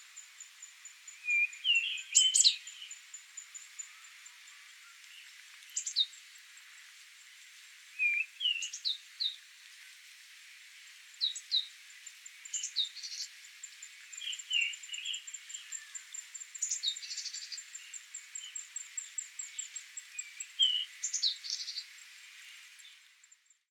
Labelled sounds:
Japanese Tit (Parus minor)
- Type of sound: call